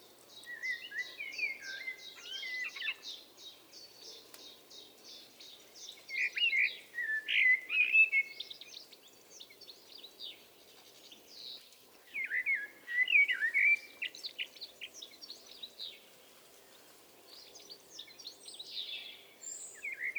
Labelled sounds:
Common Blackbird (Turdus merula)
- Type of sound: song